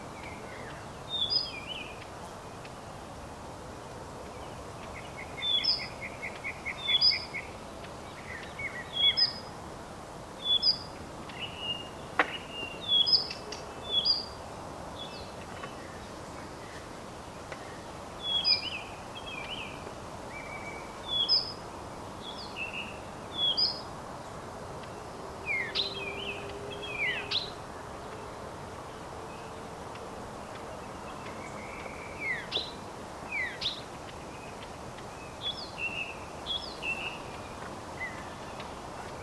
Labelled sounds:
Blyth's Reed Warbler (Acrocephalus dumetorum)